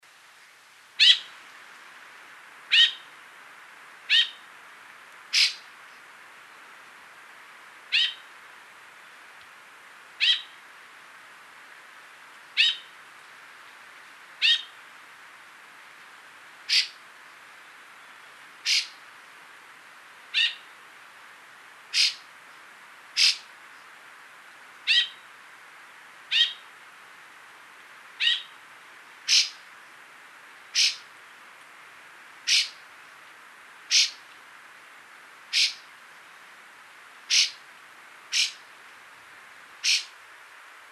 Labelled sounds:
Austral Thrush (Turdus falcklandii)
- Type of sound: call, aggressive call
- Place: Río Lenca, Parque Nacional Alerce Andino, Llanquihue, Los Lagos, Chile
- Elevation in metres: 150
- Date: 2020-03-01 14:00